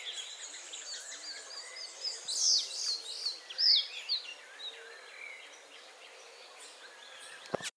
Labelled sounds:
Greenish Elaenia (Myiopagis viridicata)
- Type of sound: call
- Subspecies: pallens
- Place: Mana Dulce, Cundinamarca, Colombia
- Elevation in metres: 380
- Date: 2018-07-22 07:45